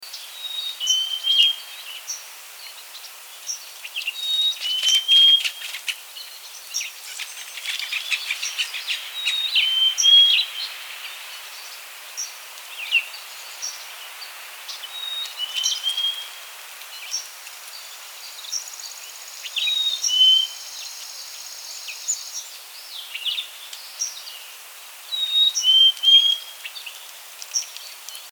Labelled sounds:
Mountain Chickadee (Poecile gambeli)
- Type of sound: song
- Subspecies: gambeli
- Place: Mt Pinos, Ventura County, California, United States
- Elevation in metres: 2700
- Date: 2015-05-05 15:53